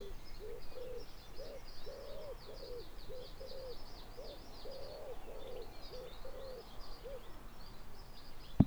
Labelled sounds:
Common Wood Pigeon (Columba palumbus)
- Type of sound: song
- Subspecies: azorica
- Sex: male
- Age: adult
- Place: Quinta da Vinagreira, Angra do Heroísmo, Açores, Portugal
- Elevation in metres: 130
- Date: 2022-05-19 14:19